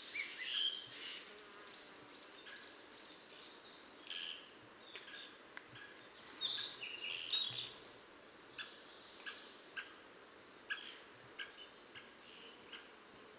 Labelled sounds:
Narcissus Flycatcher (Ficedula narcissina)
- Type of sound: song